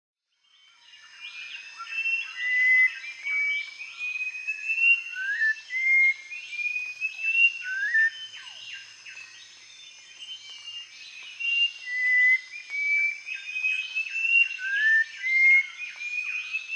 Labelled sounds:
Sooty-capped Babbler (Malacopteron affine)
- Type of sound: song
- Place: Swamp loop. Taman Negara, Pahang, Malaysia
- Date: 2014-06-05 07:00